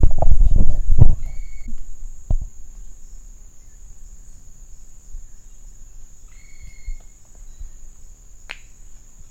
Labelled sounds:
Zimmer's Tody-Tyrant (Hemitriccus minimus)
- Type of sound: song
- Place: San Juan Bautista, Maynas, Loreto, Peru
- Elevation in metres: 120
- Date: 2015-06-13 06:00